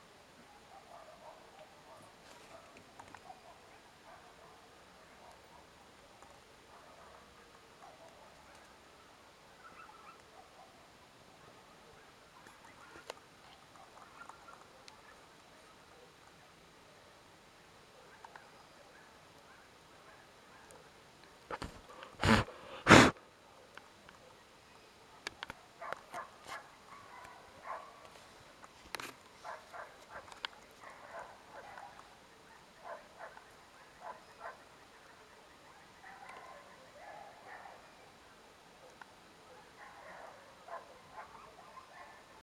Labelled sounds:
Long-eared Owl (Asio otus)
- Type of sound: call